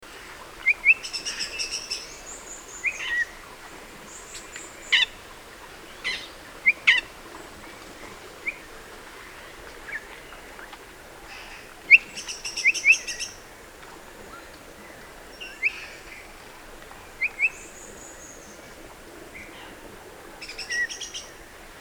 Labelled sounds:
Spot-breasted Oriole (Icterus pectoralis)
- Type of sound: call
- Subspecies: carolynae
- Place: Puerto Escondido-Oaxaca Highway, Oaxaca, Mexico
- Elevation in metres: 750
- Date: 2013-04-06 17:20